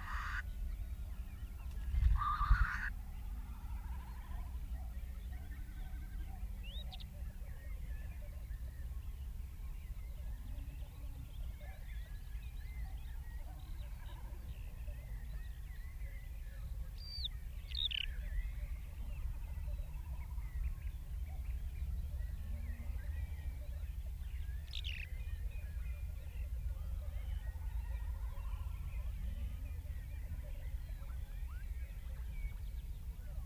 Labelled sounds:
Black Grouse (Lyrurus tetrix)